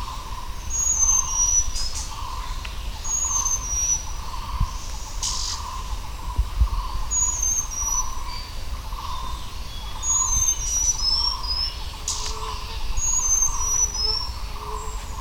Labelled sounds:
Rufous-browed Flycatcher (Anthipes solitaris)
- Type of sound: song